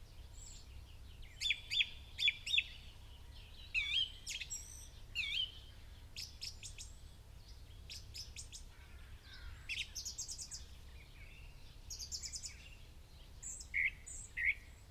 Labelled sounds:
Song Thrush (Turdus philomelos)
- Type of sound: song